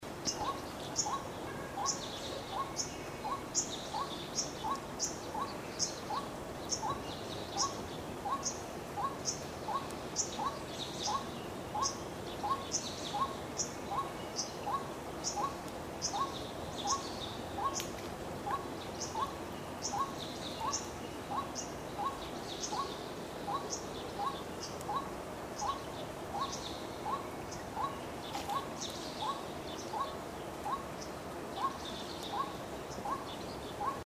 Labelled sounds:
Arctic Warbler (Phylloscopus borealis)
- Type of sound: call
- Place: Jiji Township, Nantou County, Taiwan Province, Taiwan
- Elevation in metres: 260
- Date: 2017-03-02 06:55